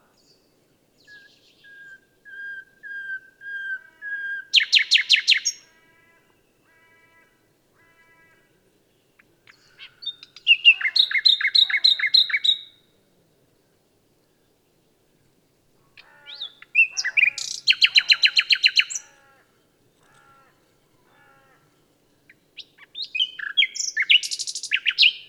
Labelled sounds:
Common Nightingale (Luscinia megarhynchos)
- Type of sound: song